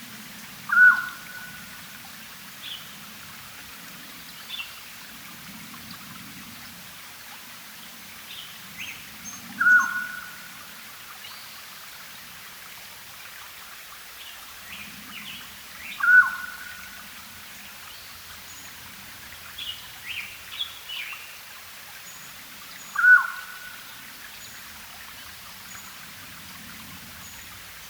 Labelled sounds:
Mountain Quail (Oreortyx pictus)
- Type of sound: song